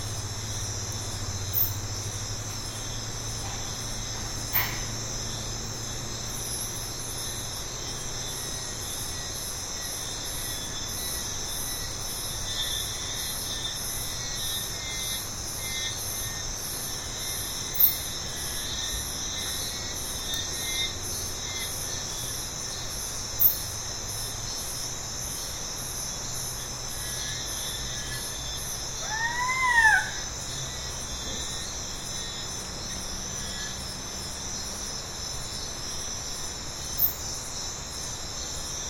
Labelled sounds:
Black-and-white Owl (Strix nigrolineata)
- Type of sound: call